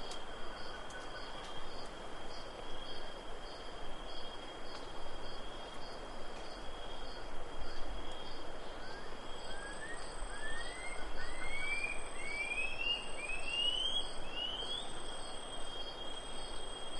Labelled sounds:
Red-throated Piping Guan (Pipile cujubi)
- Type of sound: song